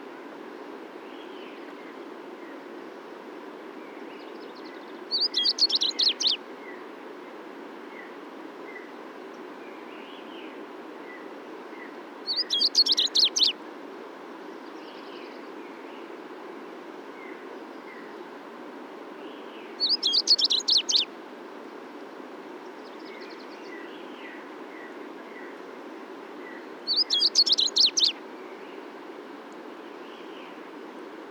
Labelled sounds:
Long-tailed Rosefinch (Carpodacus sibiricus)
- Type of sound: song